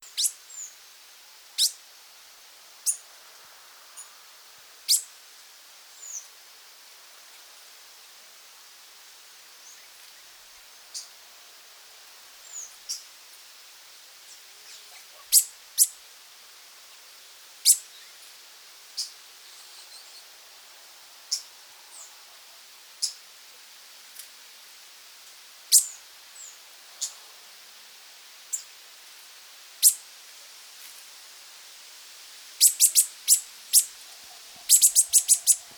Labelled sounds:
Green-headed Tanager (Tangara seledon)
- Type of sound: call, song
- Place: Doutor Pedrinho, Santa Catarina, Brazil
- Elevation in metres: 500
- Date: 2016-06-10 10:59